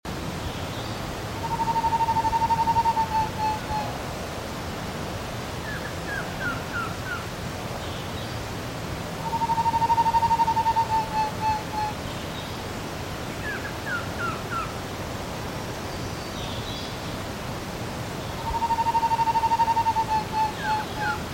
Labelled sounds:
Rufous-and-white Wren (Thryophilus rufalbus)
- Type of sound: song
- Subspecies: cumanensis
- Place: Guayabital, 1.7 km SE San José de los Altos, Miranda, Venezuela
- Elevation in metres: 863
- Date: 1985-01-06 14:00